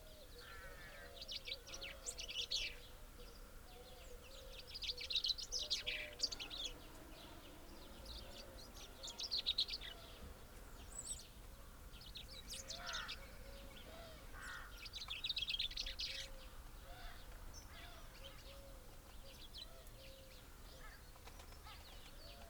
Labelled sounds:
Common Chaffinch (Fringilla coelebs)
- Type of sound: subsong